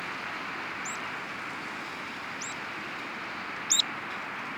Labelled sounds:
European Rock Pipit (Anthus petrosus)
- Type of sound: flight call
- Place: Île-de-Sein, Finistère, Bretagne, France
- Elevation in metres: 0
- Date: 2019-10-09 09:00